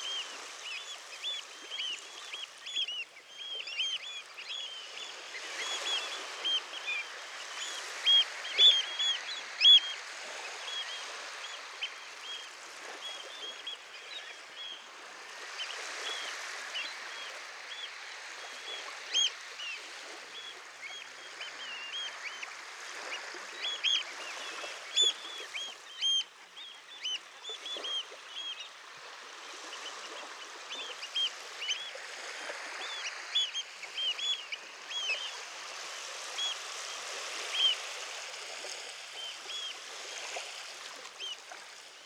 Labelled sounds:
Eurasian Oystercatcher (Haematopus ostralegus)
- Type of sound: flight call